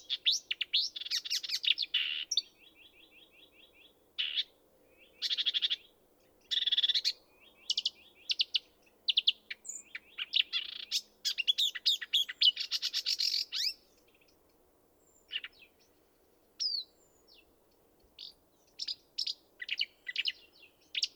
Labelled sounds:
Marsh Warbler (Acrocephalus palustris)
- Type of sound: song